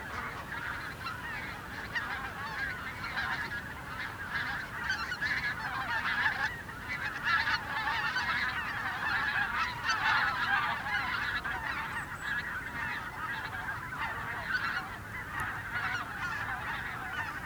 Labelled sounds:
Greater White-fronted Goose (Anser albifrons)
- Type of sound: flight call